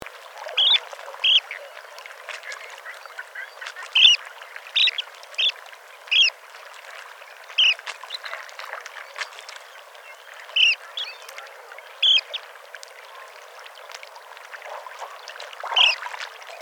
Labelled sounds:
Least Sandpiper (Calidris minutilla)
- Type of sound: call
- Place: Salton Sea, Imperial Co., California, United States
- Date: 2009-01-03 12:00
- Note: calls from a small group of flushed birds